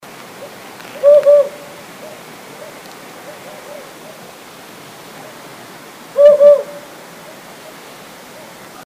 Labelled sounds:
Himalayan Owl (Strix nivicolum)
- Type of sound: call
- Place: Thimphu, Bhutan
- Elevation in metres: 2300
- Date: 2018-04-29 17:00